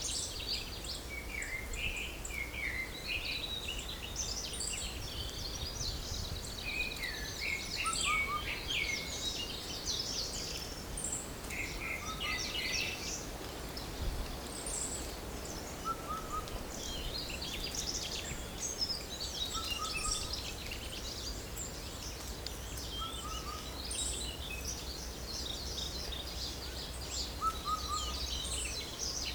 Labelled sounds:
Mugimaki Flycatcher (Ficedula mugimaki)
- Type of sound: song